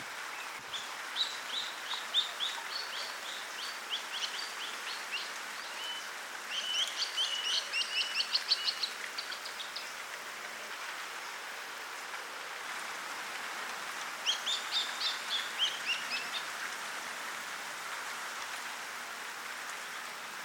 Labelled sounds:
Northern Jacana (Jacana spinosa)
- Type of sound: flight call
- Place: ZAmorano University campus, San Antonio de Oriente, Departamento de Francisco Morazán, Honduras
- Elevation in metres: 750
- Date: 2016-12-27 17:00